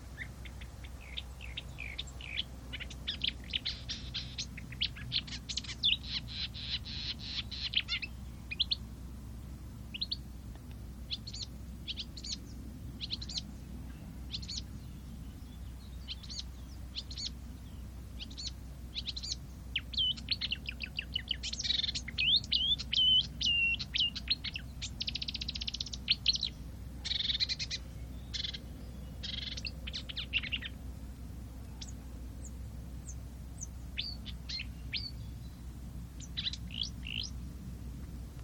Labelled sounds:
Marsh Warbler (Acrocephalus palustris)